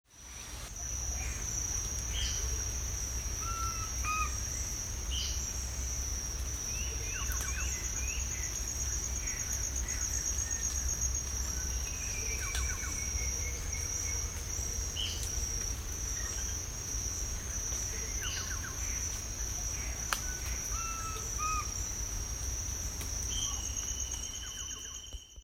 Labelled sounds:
Large-headed Flatbill (Ramphotrigon megacephalum)
- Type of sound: song
- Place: Centro de Investigación y Conservación de Río Los Amigos (CICRA), Peru
- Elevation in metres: 260
- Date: 2018-07-17 07:30